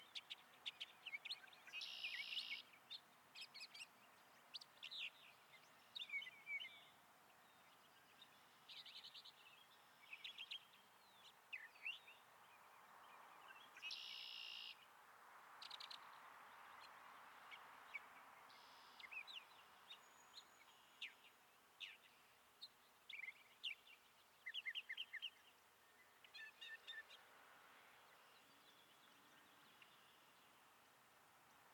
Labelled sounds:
Northern Mockingbird (Mimus polyglottos)
- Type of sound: song
- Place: Findlay Township (near Imperial), Allegheny County, Pennsylvania, United States
- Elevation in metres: 360
- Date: 2020-03-31 08:30
- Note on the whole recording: Imitations: Willow Flycatcher, House Sparrow, American Kestrel, Carolina Wren, American Robin, Eastern Phoebe, Eastern Towhee, Gray Catbird